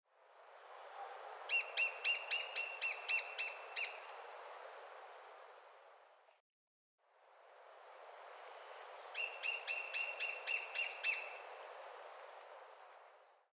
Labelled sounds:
Lesser Spotted Woodpecker (Dryobates minor)
- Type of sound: call
- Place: Gmina Iłowo-Osada (near Iłowo-Osada), Działdowo County, Warmian-Masurian Voivodeship, Poland
- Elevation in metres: 150
- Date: 2015-03-14 09:00